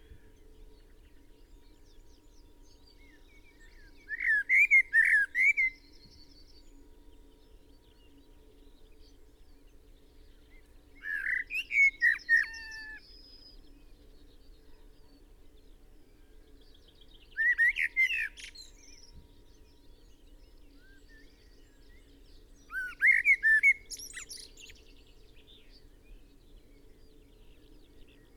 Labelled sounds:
Common Blackbird (Turdus merula)
- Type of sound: song